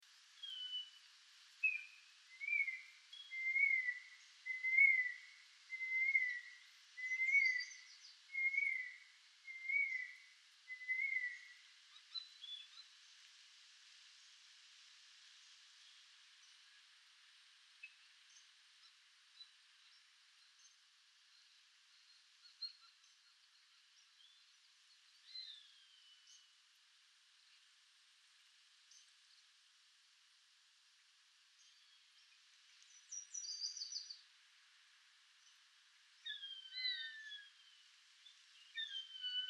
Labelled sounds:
Grey Hawk (Buteo plagiatus)
- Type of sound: song
- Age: adult
- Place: San Bernardino National Wildlife Refuge, Cochise County, Arizona, United States
- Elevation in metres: 1100
- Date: 2020-05-20 11:28
- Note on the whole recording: two birds giving 'wail songs', not seen in canopy of cottonwoods; much wind in the leaves, heavily filtered for the mp3